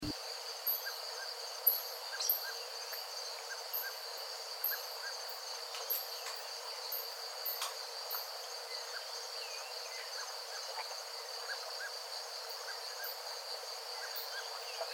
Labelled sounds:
Freckled Nightjar (Caprimulgus tristigma)
- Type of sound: call
- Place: Chiredzi, Masvingo Province, Zimbabwe
- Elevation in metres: 190
- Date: 2019-12-08 04:00